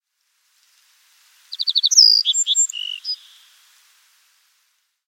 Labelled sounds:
Little Bunting (Emberiza pusilla)
- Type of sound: song
- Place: Kolari, Tunturi Lapland, Lapland, Finland
- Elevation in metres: 180
- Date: 2017-06-19 05:00